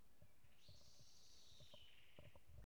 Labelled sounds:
Common Blackbird (Turdus merula)
- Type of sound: alarm call
- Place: Verrone, Biella, Piedmont, Italy
- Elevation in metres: 260
- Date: 2014-05-20 10:00